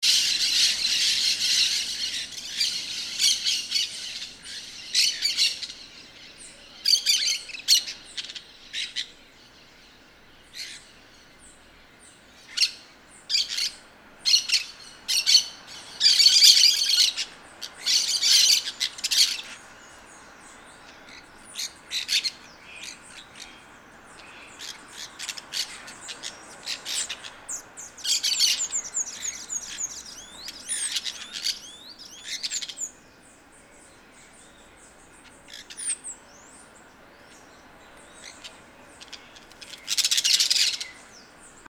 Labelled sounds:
Yellow-chevroned Parakeet (Brotogeris chiriri)
- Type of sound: canto
- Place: Sítio do Barba, Fortaleza-CE, Ceará, Brazil
- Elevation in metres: 30
- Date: 2017-01-06 07:20